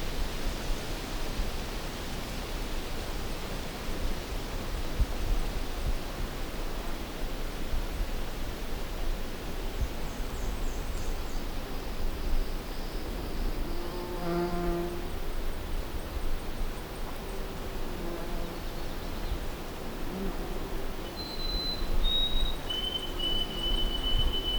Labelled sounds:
White-throated Sparrow (Zonotrichia albicollis)
- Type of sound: song